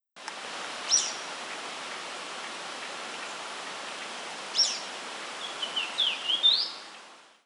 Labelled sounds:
Scaly-throated Foliage-gleaner (Anabacerthia variegaticeps)
- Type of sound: call
- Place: Reserva del Bicentenario, Zongolica, Veracruz, Mexico
- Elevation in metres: 1500
- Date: 2019-02-17 07:30
- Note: Alimentandose en un arbusto. Audio amplificado y filtro HP